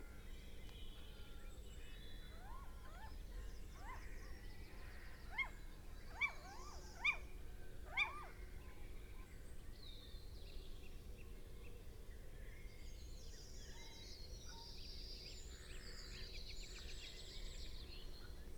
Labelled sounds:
Little Owl (Athene noctua)
- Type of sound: call
- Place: Ryedale District (near Helperthorpe), North Yorkshire, England, United Kingdom
- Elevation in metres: 70
- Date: 2017-03-25 04:22
- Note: Little owl call ... not filtered ... parabolic ... background noise ... recorded close to nest site